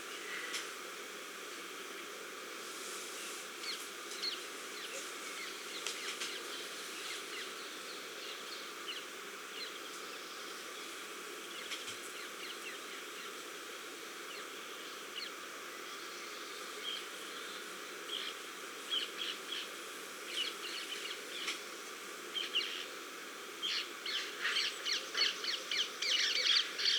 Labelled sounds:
Rose-ringed Parakeet (Psittacula krameri)
- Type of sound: flight call